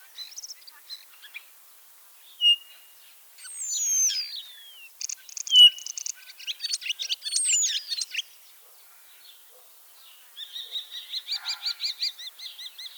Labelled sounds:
Common Starling (Sturnus vulgaris)